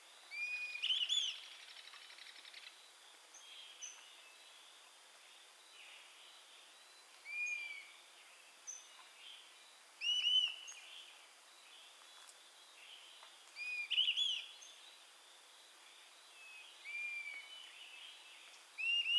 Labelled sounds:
Dusky-capped Flycatcher (Myiarchus tuberculifer)